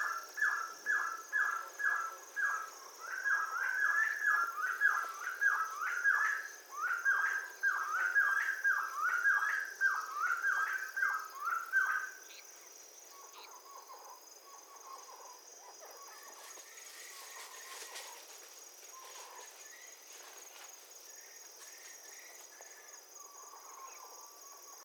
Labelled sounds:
Rufous-breasted Wood Quail (Odontophorus speciosus)